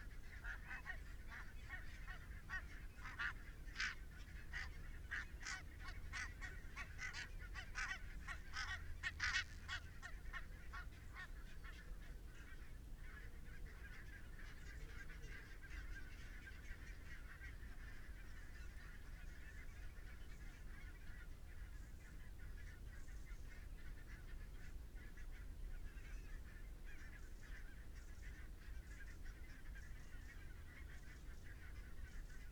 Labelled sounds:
Barnacle Goose (Branta leucopsis)